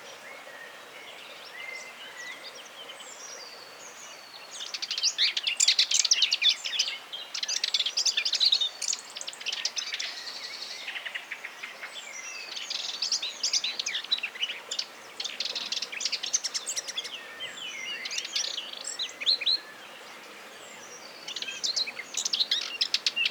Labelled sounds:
Eastern Subalpine Warbler (Curruca cantillans)
- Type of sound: song